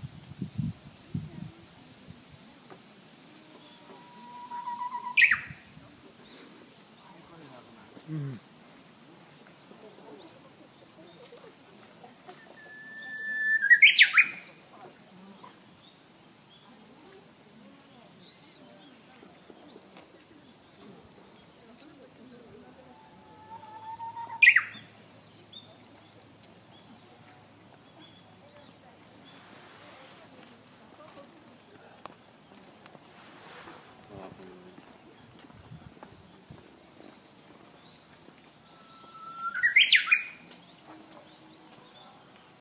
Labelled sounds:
Japanese Bush Warbler (Horornis diphone)
- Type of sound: song